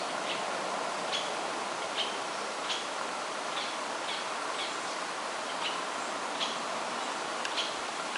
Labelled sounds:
Ochre-bellied Flycatcher (Mionectes oleagineus)
- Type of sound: call
- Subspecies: assimilis
- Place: Santuario Bosque de Niebla, Mexico
- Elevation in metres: 1400
- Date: 2017-04-28 10:40
- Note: Amplificado 10dB y filtrado High pass